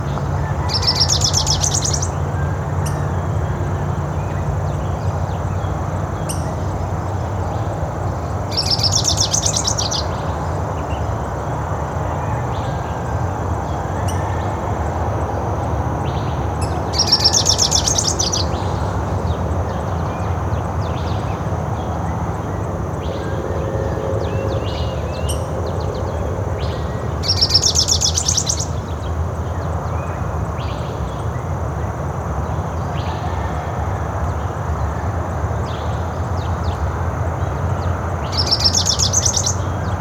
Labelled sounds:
Rufous-crowned Sparrow (Aimophila ruficeps)
- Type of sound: song
- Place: Parque Estatal Cerro Punhuato, Mexico
- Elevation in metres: 2200
- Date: 2012-08-11 09:30